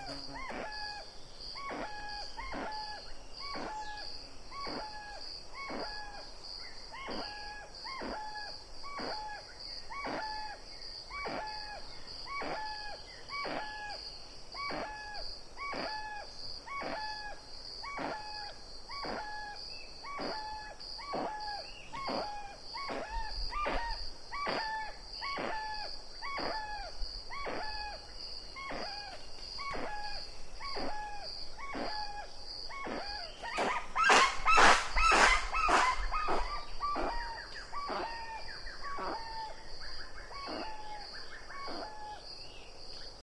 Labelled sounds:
Spix's Guan (Penelope jacquacu)